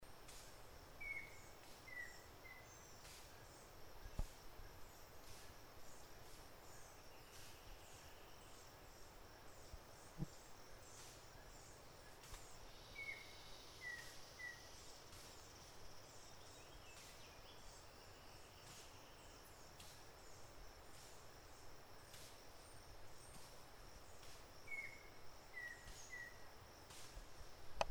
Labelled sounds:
Black-faced Antthrush (Formicarius analis)
- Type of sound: call
- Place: Reserva de la Biosfera Río Plátano - Casa de Tabla, Colon, Honduras
- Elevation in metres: 380
- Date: 2015-07-04 11:00